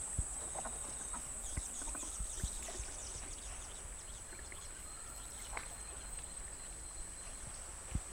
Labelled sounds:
Uniform Swiftlet (Aerodramus vanikorensis)
- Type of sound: flight call
- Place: Kali Muyu river, Boven Digoel, Papua, Indonesia
- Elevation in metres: 50
- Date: 2012-10-08 16:42
- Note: Small groups of dark Swiftlets flying low over the Kali Muyu river. These are most probably Uniform Swiftlets but little is know about the vocalisations of other Swiftlets that may possible occur... Comments/suggestions wellcome